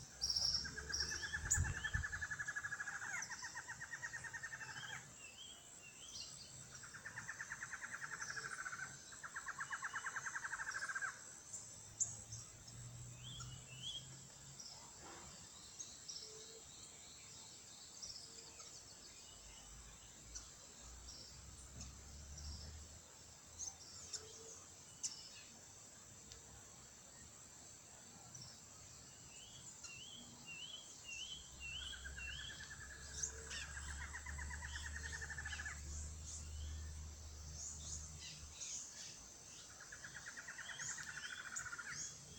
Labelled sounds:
Barred Antshrike (Thamnophilus doliatus)
- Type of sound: song
- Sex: female, male
- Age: adult
- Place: El Valle de Antón, Coclé Province, Panama
- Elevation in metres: 600
- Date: 2021-07-27 15:55
- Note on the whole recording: Two pairs of antshrikes calling back and forth---one pair close and the other farther away. Males have lower voices. Best songs at 1:27 and 1:35